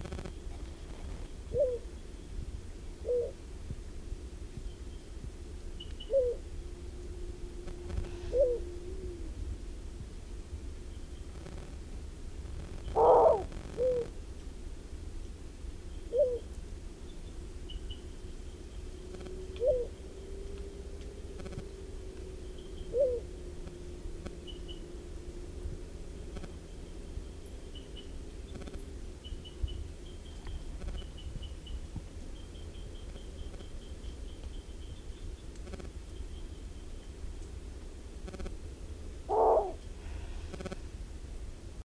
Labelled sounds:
Rufous-banded Owl (Strix albitarsis)
- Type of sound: call